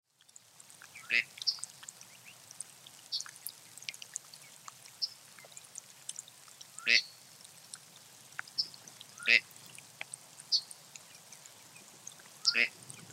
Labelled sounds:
Gadwall (Mareca strepera)
- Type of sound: call
- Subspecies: strepera
- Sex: male
- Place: Lümanda vald, Saaremaa, Estonia
- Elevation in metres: 0
- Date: 2017-06-07 17:00
- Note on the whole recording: Patrolling male in the rain with Yellowhammer. Recorded from webcam Beaver (Kobras), Lümanda vald, Saaremaa, Estonia